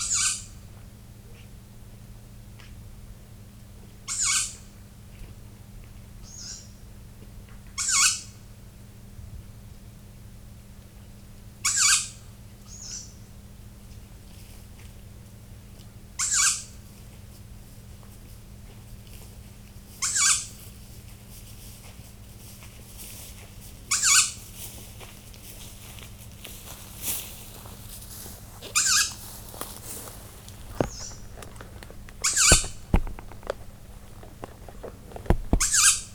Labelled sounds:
Tawny Owl (Strix aluco)
- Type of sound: begging call